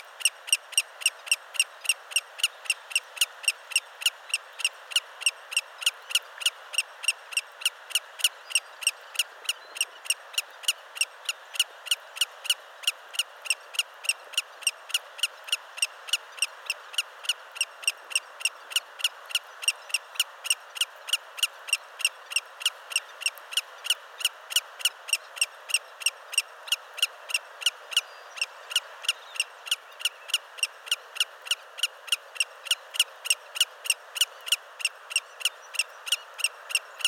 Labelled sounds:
Willet (Tringa semipalmata)
- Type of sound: call